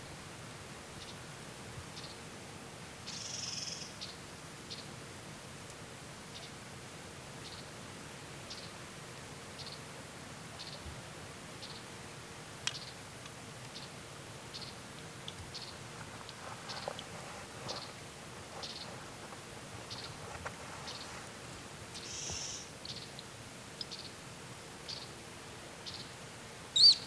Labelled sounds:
White-throated Tyrannulet (Mecocerculus leucophrys)
- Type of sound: dawn song